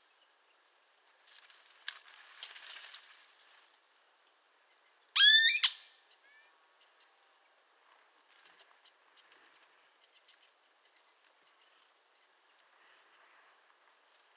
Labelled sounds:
Eared Quetzal (Euptilotis neoxenus)